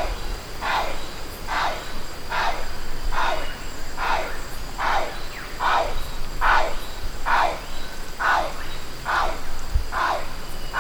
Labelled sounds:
Buff-headed Coucal (Centropus milo)
- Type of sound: call